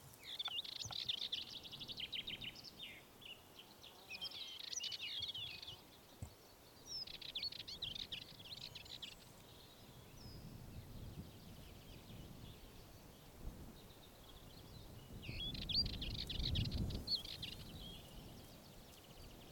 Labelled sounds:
Dartford Warbler (Curruca undata)
- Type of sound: song
- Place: Villepail, Mayenne, Pays de la Loire, France
- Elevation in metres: 340
- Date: 2020-05-25 11:30